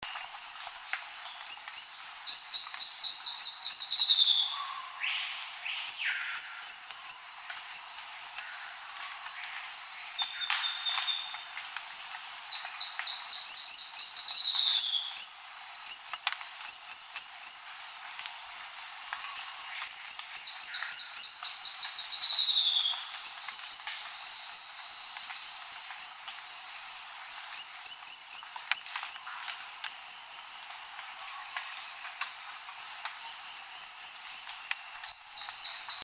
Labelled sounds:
Rufous-faced Antbird (Myrmelastes rufifacies)
- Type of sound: song
- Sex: male
- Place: Porto Velho, Rondônia, Brazil
- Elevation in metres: 110
- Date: 2011-10-22 11:00